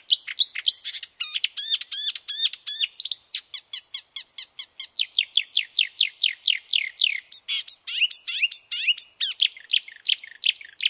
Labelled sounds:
Marsh Warbler (Acrocephalus palustris)